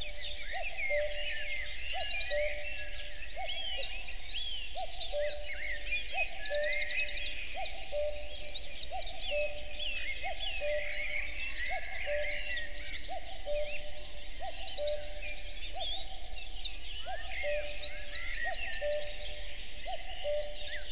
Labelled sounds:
Common Cuckoo (Cuculus canorus)
- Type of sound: song